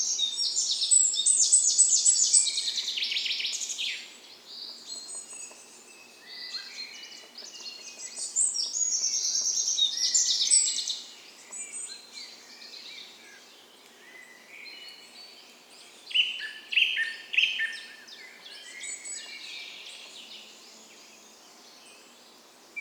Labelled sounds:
Eurasian Wren (Troglodytes troglodytes)
- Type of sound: song